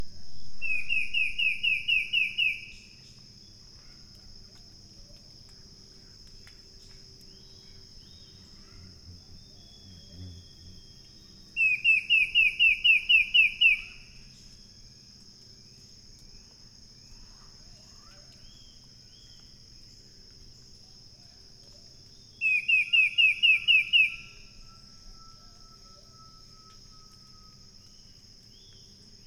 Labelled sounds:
Sooty Antbird (Percnostola fortis)
- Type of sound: song
- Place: CICRA, Madre de Dios, PE, Peru
- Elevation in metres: 350
- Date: 2006-08-14 06:35
- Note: track T973. Habitat: Terra Firme. Perch height: 1m. Distance to observer: 5m. Id-ed by: Voice. Sex of main vocalizer: M. Number vocalizing: 1